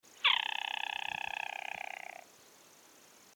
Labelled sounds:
Swinhoe's Rail (Coturnicops exquisitus)
- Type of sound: call
- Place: Muraviovka Park, Russian Federation
- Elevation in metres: 120
- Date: 2016-06-13 23:30
- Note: Same individual as XC321495, XC321493, XC321491